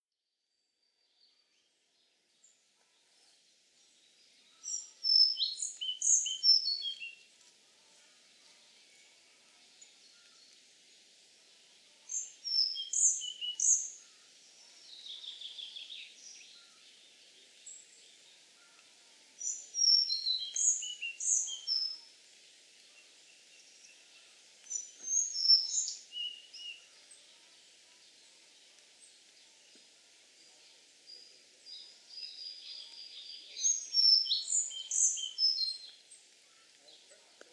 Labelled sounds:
Collared Flycatcher (Ficedula albicollis)
- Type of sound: song
- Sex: male
- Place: Vierhouten, Nunspeet, Gelderland, Netherlands
- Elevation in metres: 40
- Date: 2018-05-14 08:37